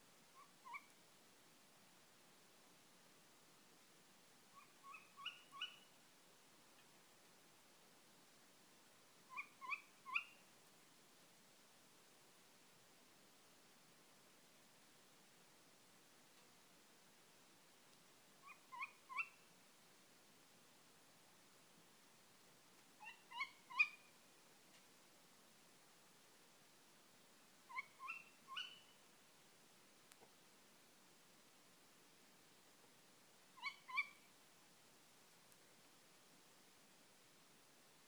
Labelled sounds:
Tawny Owl (Strix aluco)
- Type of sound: call
- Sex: female
- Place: Ostholstein (near Ahrensbök), Schleswig-Holstein, Germany
- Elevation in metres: 50
- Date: 2020-01-08 21:00
- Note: taken with iPhone, no filter afterwards, calling from an old apple tree